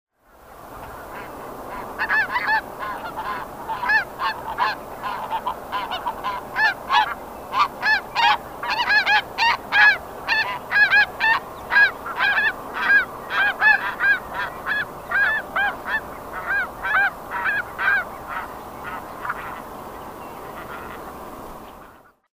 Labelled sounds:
Snow Goose (Anser caerulescens)
- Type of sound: flight call
- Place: Vendel Road, Salton Sea NWR, Brawley, Imperial County, California, United States
- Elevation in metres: -70
- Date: 2018-01-30 09:42
- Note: four flew by